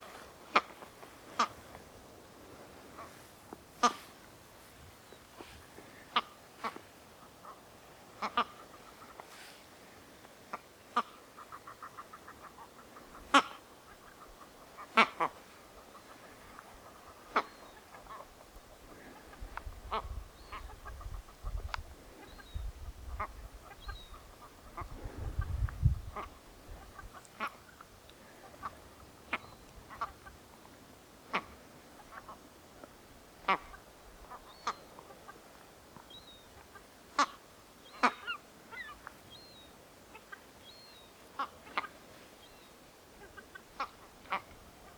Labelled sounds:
Great Skua (Stercorarius skua)
- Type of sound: alarm call
- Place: Jan Mayen, Norway
- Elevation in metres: 10
- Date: 2014-08-19 12:00
- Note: Calls of alarming and swooping adults. Recently fledged juvenile not audible